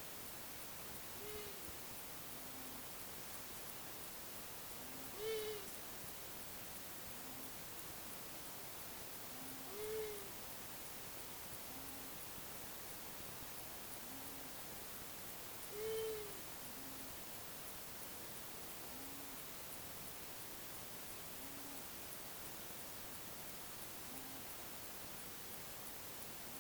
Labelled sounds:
Long-eared Owl (Asio otus)